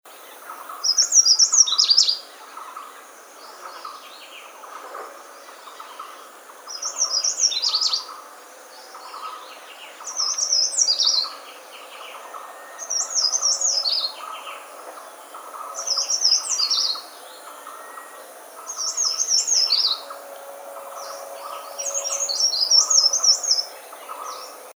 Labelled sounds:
Kloss's Leaf Warbler (Phylloscopus ogilviegranti)
- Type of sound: song
- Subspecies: klossi
- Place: east of Ho Tuyen Lam Lake, Dalat Plateau, Lam Ha District, Lâm Đồng, Vietnam
- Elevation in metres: 1550
- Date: 2014-03-04 08:01